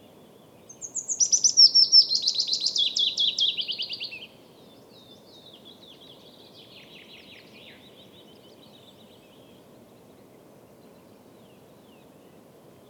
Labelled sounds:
Willow Warbler (Phylloscopus trochilus)
- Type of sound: song